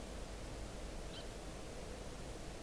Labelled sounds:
Common Moorhen (Gallinula chloropus)
- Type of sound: call
- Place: Gorredijk, Opsterland, Friesland, Netherlands
- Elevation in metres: 0
- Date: 2022-03-30 02:00